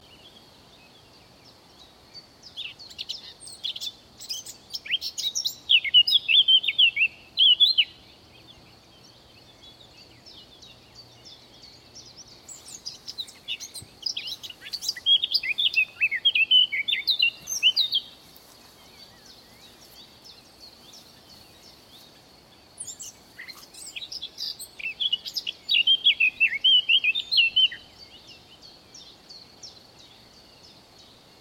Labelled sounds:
Eurasian Blackcap (Sylvia atricapilla)
- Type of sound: song
- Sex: male
- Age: adult
- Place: Saint-Sauvant, Vienne, Nouvelle-Aquitaine, France
- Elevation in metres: 150
- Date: 2020-05-22 10:00
- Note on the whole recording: Same place, same bird as XC607457 and XC607459